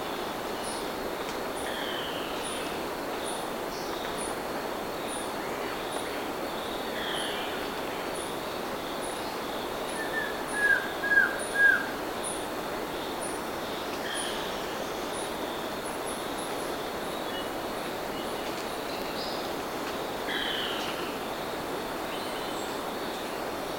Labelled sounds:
Chestnut-capped Brushfinch (Arremon brunneinucha)
- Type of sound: song